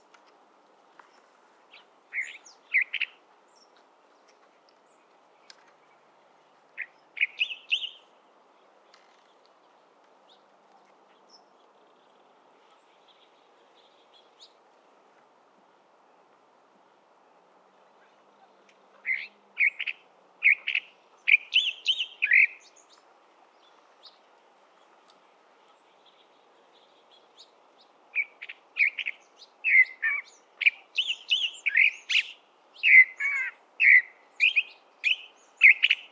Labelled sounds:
California Thrasher (Toxostoma redivivum)